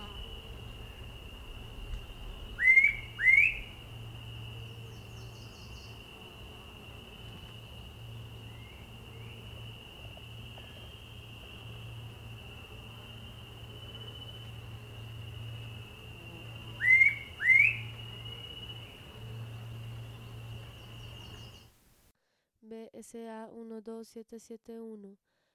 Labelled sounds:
Santa Marta Antpitta (Grallaria bangsi)
- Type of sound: song